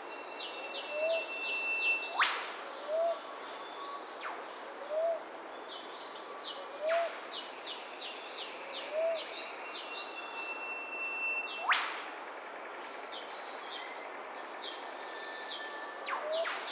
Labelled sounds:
Brown Cuckoo-Dove (Macropygia phasianella)
- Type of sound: call